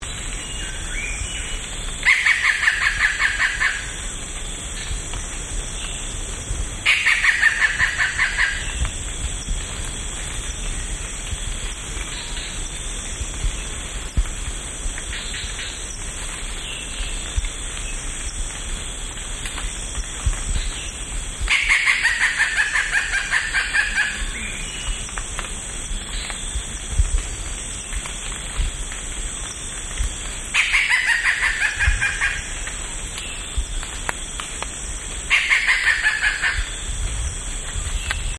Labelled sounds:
Stork-billed Kingfisher (Pelargopsis capensis)
- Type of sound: song
- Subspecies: fraseri
- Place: Panaitan I, Banten, Java, Indonesia
- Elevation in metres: 0
- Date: 1986-06-25 06:25